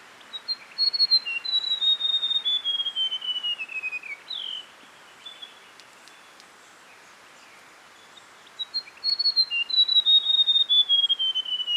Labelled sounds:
White-throated Gerygone (Gerygone olivacea)
- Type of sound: song